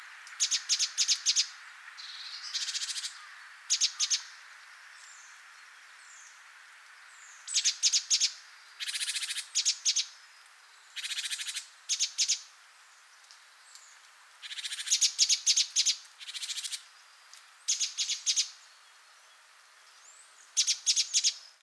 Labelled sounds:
Great Tit (Parus major)
- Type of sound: alarm call, call
- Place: Main-Kinzig-Kreis (near Nidderau), Darmstadt, Hessen, Germany
- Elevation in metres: 120
- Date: 2018-03-04 10:30